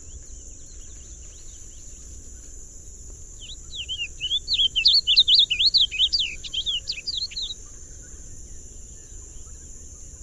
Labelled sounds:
Grey-crowned Yellowthroat (Geothlypis poliocephala)
- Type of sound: song